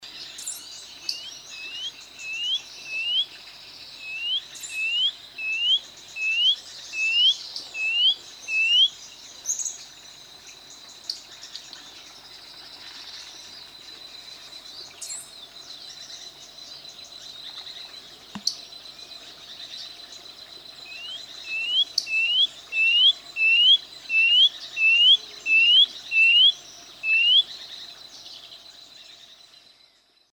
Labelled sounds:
White-bellied Seedeater (Sporophila leucoptera)
- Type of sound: song
- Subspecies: cinereola
- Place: Cunha. Sítio Paraitinga, Brazil
- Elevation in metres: 780
- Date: 2002-12-31 06:04
- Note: Edge of small patch of forest. After playback